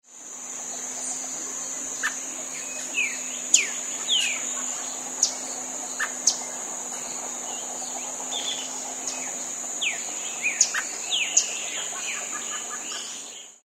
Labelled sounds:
Black-billed Thrush (Turdus ignobilis)
- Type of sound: call
- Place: Reserva Natural Cauquitá, Colombia
- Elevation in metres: 1100
- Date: 2019-02-22 17:00